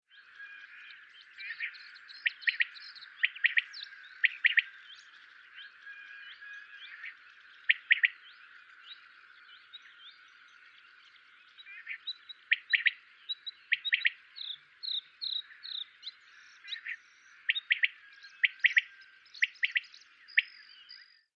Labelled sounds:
Common Quail (Coturnix coturnix)
- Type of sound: song
- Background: (Achtergrond: Blauwborst)
- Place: Uitkerkse polders, West-Vlaanderen, Belgium
- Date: 2007-05-20 07:20